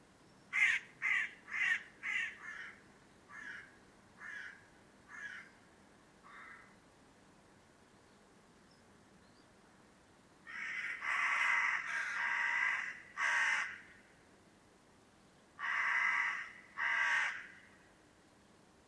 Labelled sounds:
Hooded Crow (Corvus cornix)
- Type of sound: alarm call, call
- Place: Berlin-Kreuzberg, Germany
- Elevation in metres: 40
- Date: 2022-07-20 08:00